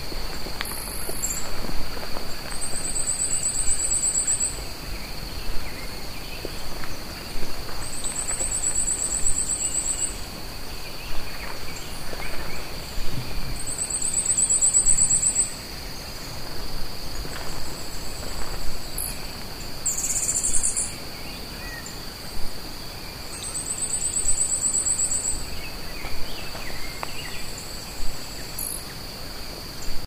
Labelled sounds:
Fawn-breasted Tanager (Pipraeidea melanonota)
- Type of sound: call